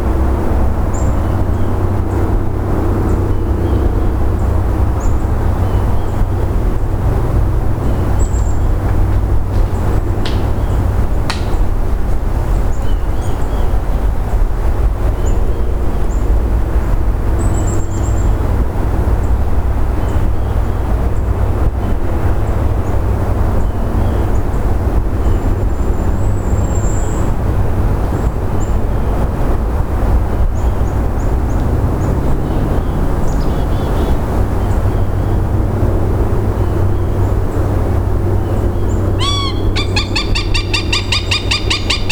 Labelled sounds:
Cooper's Hawk (Accipiter cooperii)